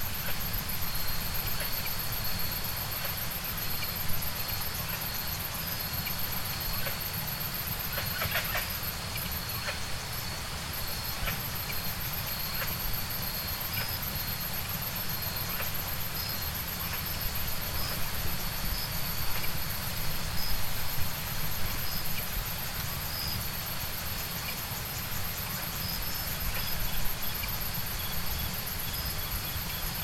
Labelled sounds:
Colombian Chachalaca (Ortalis columbiana)
- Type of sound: call